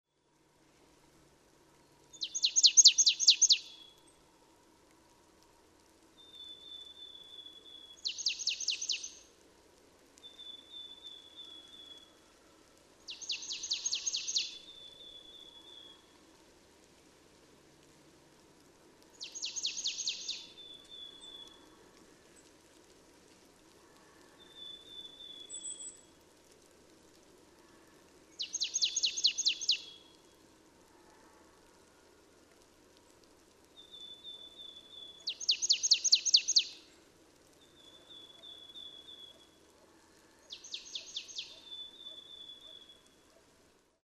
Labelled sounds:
Marsh Tit (Poecile palustris)
- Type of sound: song
- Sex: male
- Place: Gmina Brochów (near Łasice), sochaczewski, mazowieckie, Poland
- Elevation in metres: 70
- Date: 2018-03-15 11:00